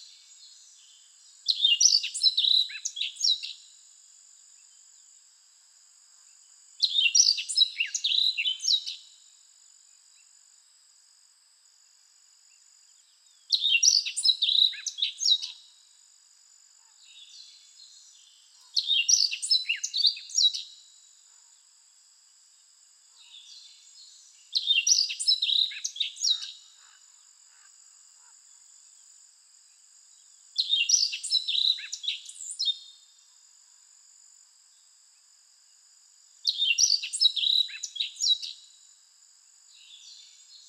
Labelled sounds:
Orange-billed Nightingale-Thrush (Catharus aurantiirostris)
- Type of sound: song